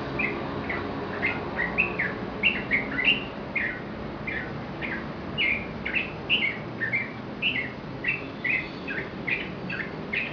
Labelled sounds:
Yellow-vented Bulbul (Pycnonotus goiavier)
- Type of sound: song